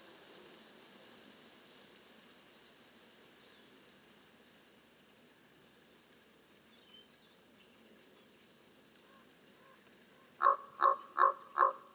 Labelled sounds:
Northern Raven (Corvus corax)
- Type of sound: call